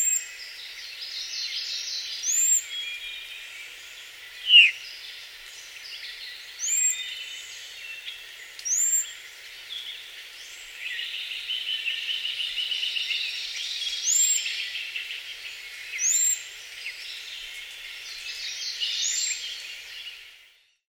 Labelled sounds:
Veery (Catharus fuscescens)
- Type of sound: alarm call